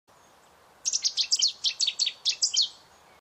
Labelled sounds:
Cetti's Warbler (Cettia cetti)
- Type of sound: song
- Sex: male
- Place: parque del alamillo, sevilla, andalucía, Spain
- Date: 2015-10-23
- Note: El parque del Alamillo se ha adornado principalmente con vegetación autóptona. Además de árboles tiene muchos macizos de matorral a diferencia de otros parques. Además se ha aprovechado la cercanía del curso del río Guadalquivir para hacer dos lagunas. Por todo ésto y por su influencia fluvial el parque cuenta con una gran diversidad ornítica